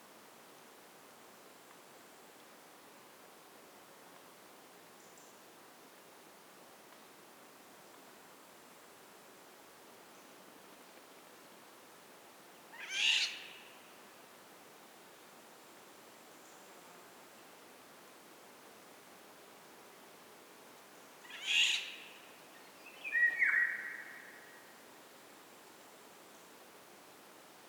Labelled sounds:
Eurasian Golden Oriole (Oriolus oriolus)